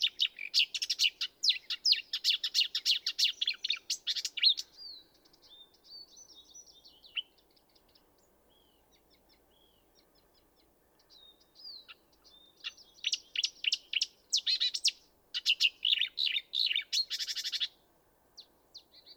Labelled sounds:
Marsh Warbler (Acrocephalus palustris)
- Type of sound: song